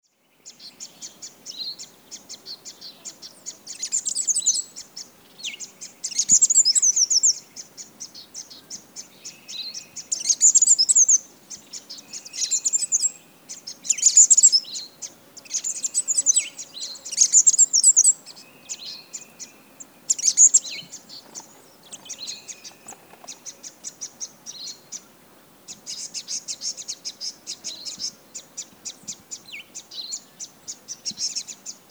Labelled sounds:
Southern Double-collared Sunbird (Cinnyris chalybeus)
- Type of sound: alarm call, call, song
- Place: Langebaan Country Estate, Western Cape, South Africa
- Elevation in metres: 10
- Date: 2017-05-01 10:00
- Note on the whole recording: A wide variety of calls, from interacting males. In a garden in coastal Strandveld